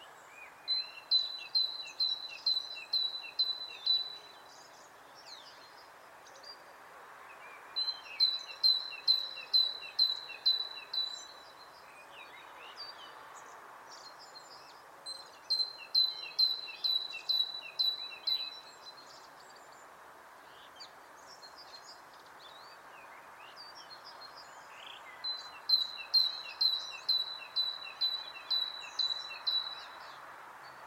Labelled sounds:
Great Tit (Parus major)